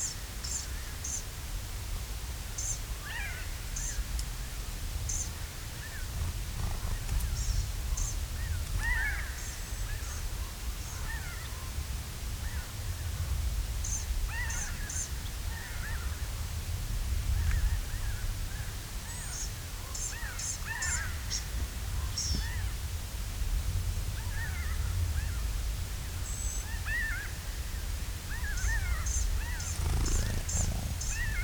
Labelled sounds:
Pinyon Jay (Gymnorhinus cyanocephalus)